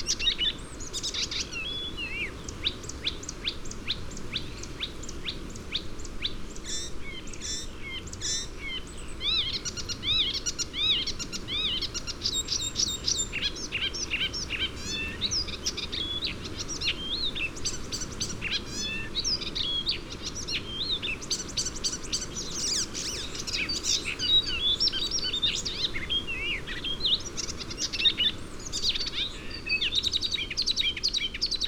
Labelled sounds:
Icterine Warbler (Hippolais icterina)
- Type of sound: song